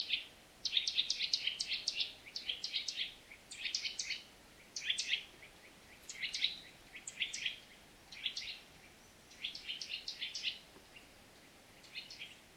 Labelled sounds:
Eurasian Nuthatch (Sitta europaea)
- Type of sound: call
- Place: Béruges, Vienne, Poitou-Charentes, France
- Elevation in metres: 130
- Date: 2018-01-28 15:30